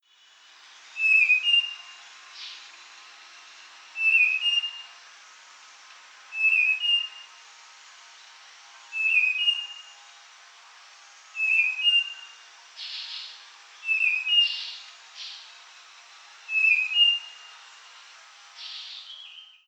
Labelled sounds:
Large Niltava (Niltava grandis)
- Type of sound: song
- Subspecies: decipiens
- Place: Bukit Fraser, Raub, Pahang, Malaysia
- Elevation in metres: 1300
- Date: 2019-06-22 15:00